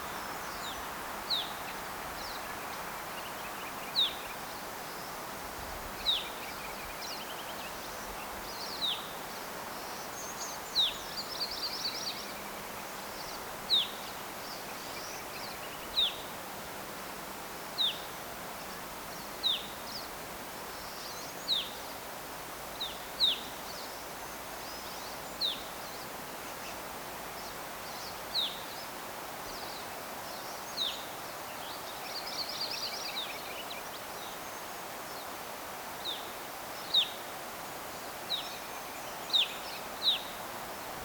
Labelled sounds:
Evening Grosbeak (Hesperiphona vespertina)
- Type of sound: call
- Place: Walton Ranger Station, Essex, Flathead County, Montana, United States
- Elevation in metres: 1100
- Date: 2017-05-13 13:00